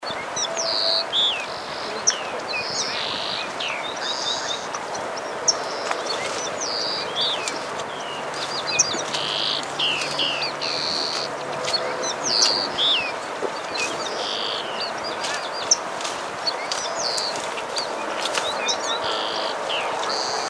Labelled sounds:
Grass Wren (Cistothorus platensis)
- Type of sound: duet
- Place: Imbabura: Lago San Pablo, Ecuador
- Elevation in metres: 2690
- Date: 2015-09-19 12:05